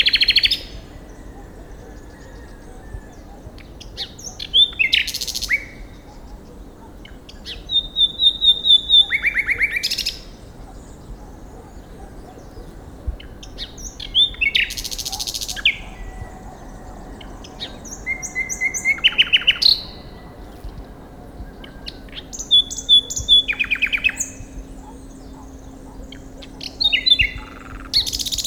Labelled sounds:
Common Nightingale (Luscinia megarhynchos)
- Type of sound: song